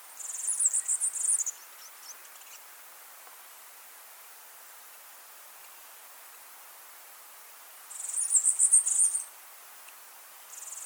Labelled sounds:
Slaty Finch (Haplospiza rustica)
- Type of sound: song